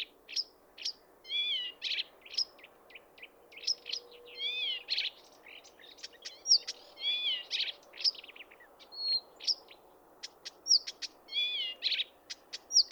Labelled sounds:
Blyth's Reed Warbler (Acrocephalus dumetorum)
- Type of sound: song